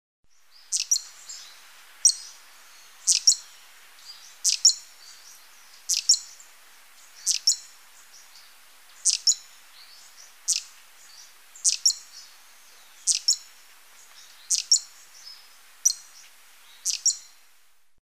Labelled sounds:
Lesser Violetear (Colibri cyanotus)
- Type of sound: song
- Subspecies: cyanotus
- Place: Pichincha: Tandayapa ridge 3 km SSW Tandayapa, Ecuador
- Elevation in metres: 2300
- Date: 1998-05-24